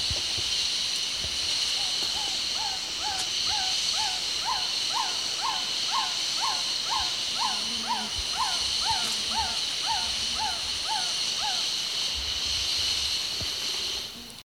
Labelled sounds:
Black-tailed Trogon (Trogon melanurus)
- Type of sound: song